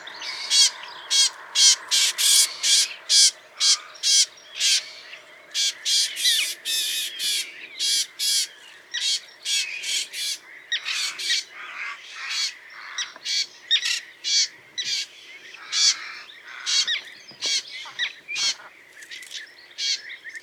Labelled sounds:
Eurasian Reed Warbler (Acrocephalus scirpaceus)
- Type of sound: begging call, call
- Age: juvenile
- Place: Vauvert, Gard, Occitanie, France
- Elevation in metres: 0
- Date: 2017-07-29 08:00
- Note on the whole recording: recently fledged young